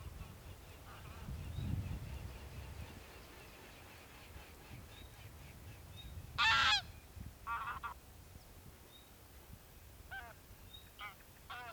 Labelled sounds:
Greylag Goose (Anser anser)
- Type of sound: flight call